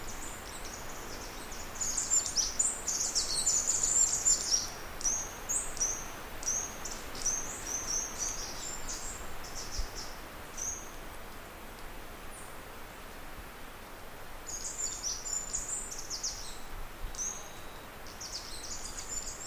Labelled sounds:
Andean Emerald (Uranomitra franciae)
- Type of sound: song